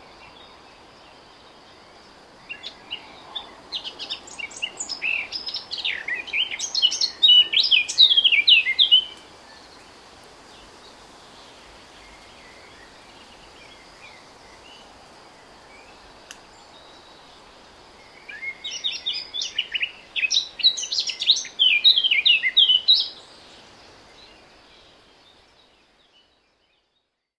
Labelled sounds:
Eurasian Blackcap (Sylvia atricapilla)
- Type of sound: song